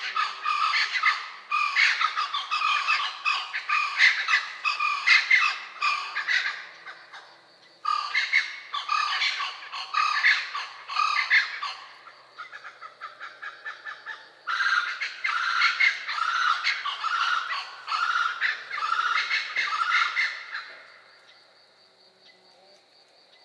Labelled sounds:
Blue-winged Kookaburra (Dacelo leachii)
- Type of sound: song